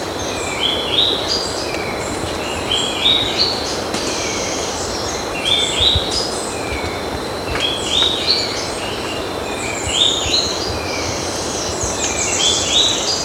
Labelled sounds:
Grey-throated Leaftosser (Sclerurus albigularis)